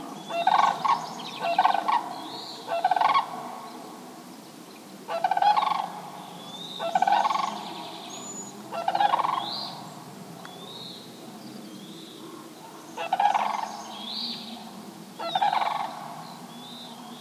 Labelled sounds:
Sandhill Crane (Antigone canadensis)
- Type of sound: call
- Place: Helmville, Powell County, Montana, United States
- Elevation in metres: 1300
- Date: 2014-07-18 07:30